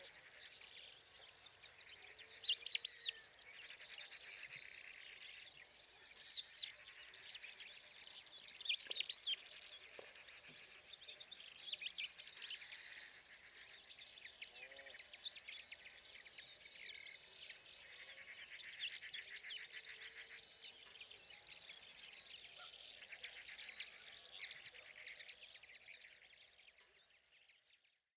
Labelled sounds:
Crested Lark (Galerida cristata)
- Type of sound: call
- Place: Castro Verde, Castro Verde, Beja, Portugal
- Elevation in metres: 240
- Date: 2020-01-01 12:00